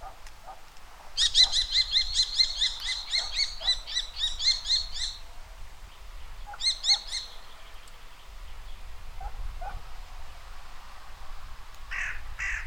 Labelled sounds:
Common Kestrel (Falco tinnunculus)
- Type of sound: alarm call